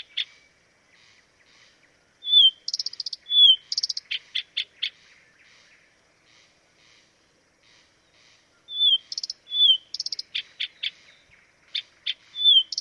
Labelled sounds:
Blyth's Reed Warbler (Acrocephalus dumetorum)
- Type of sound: song